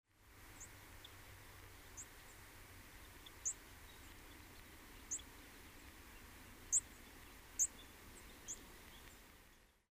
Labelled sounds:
Vesper Sparrow (Pooecetes gramineus)
- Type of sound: flight call
- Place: Upper Moreland Township (near Bryn Athyn), Montgomery County, Pennsylvania, United States
- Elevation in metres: 80
- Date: 2022-10-28 08:00